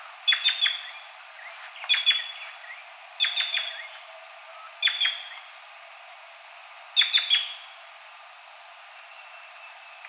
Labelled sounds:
White-naped Jay (Cyanocorax cyanopogon)
- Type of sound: call
- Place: Road to Remanso, Lençois, Lencois-BA, Bahia, Brazil
- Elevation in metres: 480
- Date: 2004-09-19 00:00